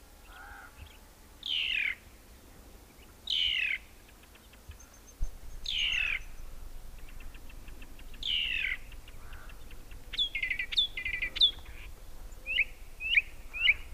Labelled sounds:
Northern Mockingbird (Mimus polyglottos)
- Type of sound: song